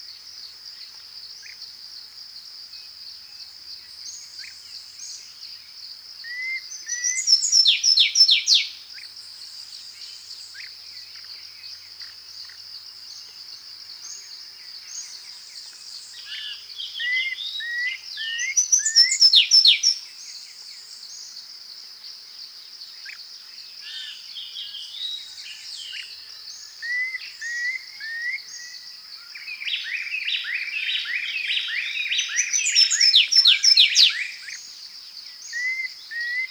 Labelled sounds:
Planalto Tyrannulet (Phyllomyias fasciatus)
- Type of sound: call